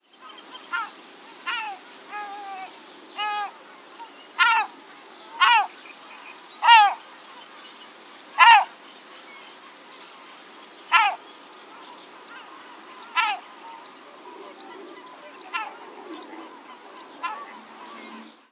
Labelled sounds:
Yellow-legged Gull (Larus michahellis)
- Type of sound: call, flight call
- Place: Villeneuve-lès-Maguelone, Hérault, Occitanie, France
- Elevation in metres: 0
- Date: 2020-06-16 08:00